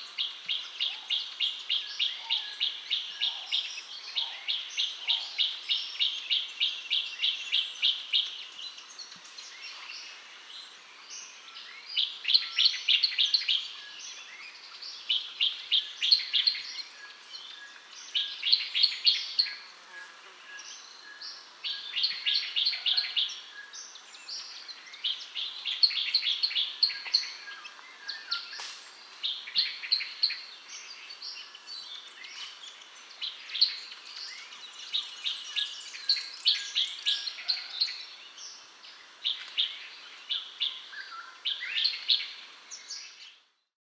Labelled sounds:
Brown-headed Apalis (Apalis alticola)